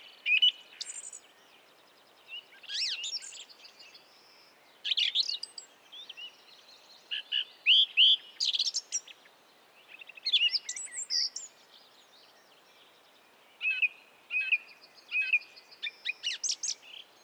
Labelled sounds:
Song Thrush (Turdus philomelos)
- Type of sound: song